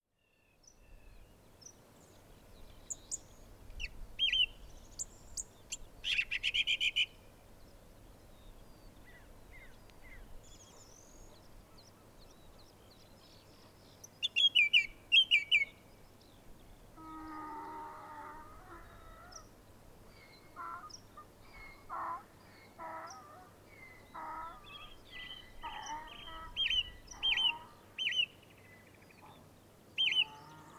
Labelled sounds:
Song Thrush (Turdus philomelos)
- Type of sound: song
- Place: Inishbofin, Galway, County Galway, Ireland
- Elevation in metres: 50
- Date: 2019-04-18 20:00